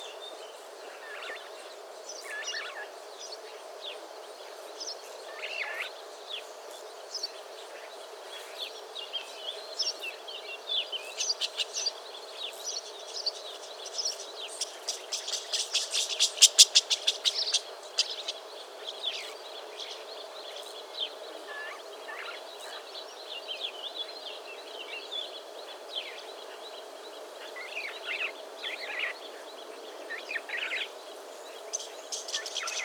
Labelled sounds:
Rosy Starling (Pastor roseus)
- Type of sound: call, flight call
- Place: Valensole, Alpes-de-Haute-Provence, Provence-Alpes-Côte d'Azur, France
- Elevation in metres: 550
- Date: 2020-06-28 13:30
- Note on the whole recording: False location